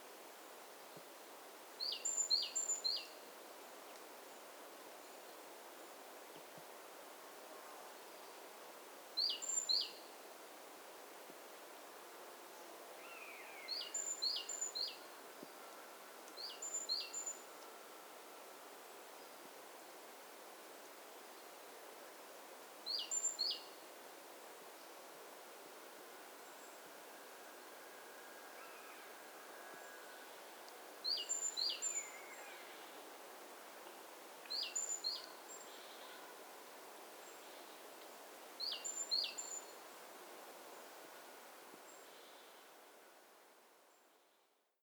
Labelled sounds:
Great Tit (Parus major)